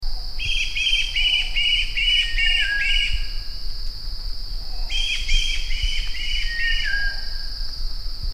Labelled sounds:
Northern Sooty Woodpecker (Mulleripicus funebris)
- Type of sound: flight call
- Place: Santa Filomena, Calanasan, Apayao, Cordillera Administrative Region, Philippines
- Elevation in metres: 440
- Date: 2010-01-28 09:30